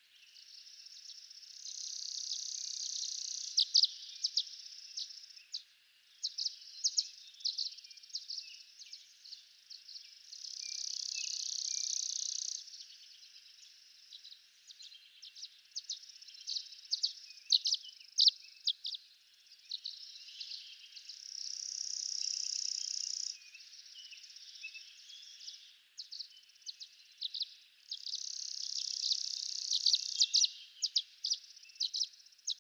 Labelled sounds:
Chipping Sparrow (Spizella passerina)
- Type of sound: song